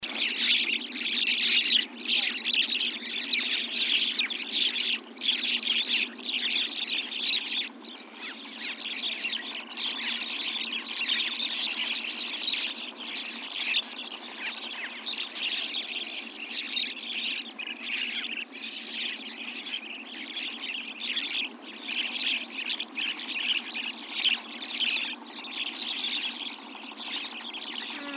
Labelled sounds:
Great Myna (Acridotheres grandis)
- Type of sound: call
- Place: Chhrieave, nr Siem Reap, Cambodia
- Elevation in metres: 10
- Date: 2013-03-13 10:00
- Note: Small flock feeding in cut, dry paddy